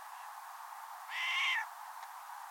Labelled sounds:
Short-eared Owl (Asio flammeus)
- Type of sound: flight call
- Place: Lescar, Pyrénées-Atlantiques, Aquitaine, France
- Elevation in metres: 180
- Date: 2015-12-13 17:30